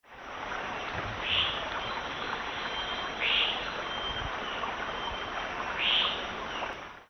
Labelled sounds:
Toro Olive Greenbul (Phyllastrephus hypochloris)
- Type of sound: call
- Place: Yala River trail, Kakamega Forest, Kenya
- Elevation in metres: 1500
- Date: 2012-02-29 09:00
- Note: These single notes are strung into a descending sequence of about 5 notes to give the usual call